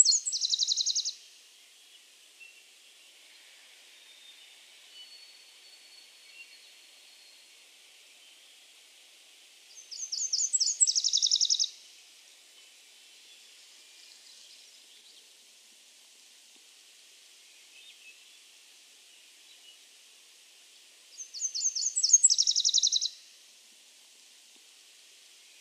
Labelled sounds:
Nashville Warbler (Leiothlypis ruficapilla)
- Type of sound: song